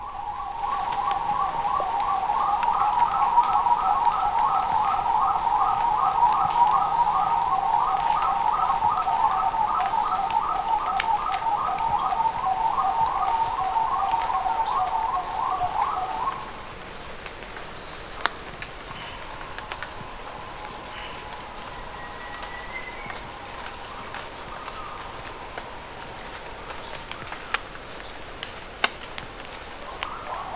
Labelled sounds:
Spot-winged Wood Quail (Odontophorus capueira)
- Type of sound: song
- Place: Serra da Graciosa, Paraná, Brazil
- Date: 2004-08-08 06:45
- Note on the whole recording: ID certainty 100%. (Archiv. tape 332 side B track 40 seq. A)